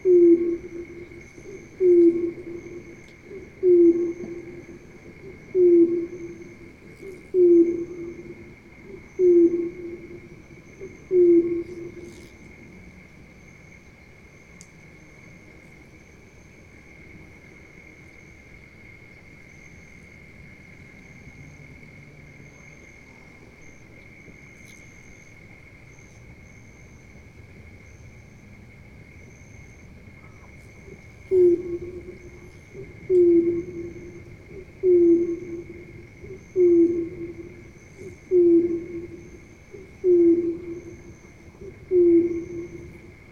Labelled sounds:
Japanese Night Heron (Gorsachius goisagi)
- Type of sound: song